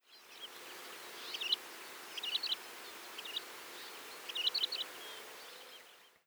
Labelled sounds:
Woodlark (Lullula arborea)
- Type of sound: flight call
- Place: Sääre, Saaremaa Parish, Saare maakond, Estonia
- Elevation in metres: 0
- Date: 2021-10-12 07:30